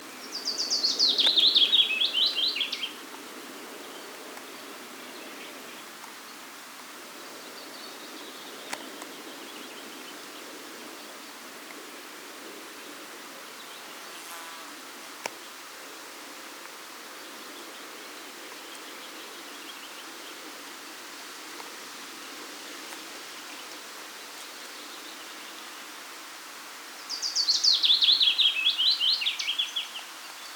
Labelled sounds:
Willow Warbler (Phylloscopus trochilus)
- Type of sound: song
- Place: Falsterbo, Guldskogen-north-side-along-fench_to_Ljungen, Sweden
- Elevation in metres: 4
- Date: 2011-05-30 15:41